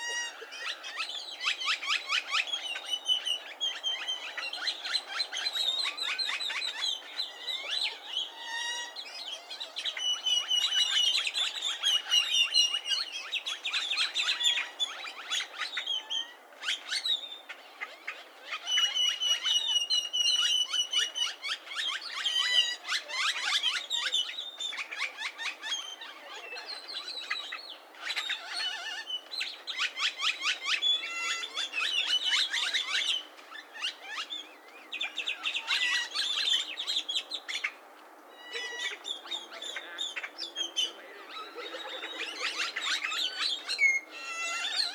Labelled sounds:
Great-tailed Grackle (Quiscalus mexicanus)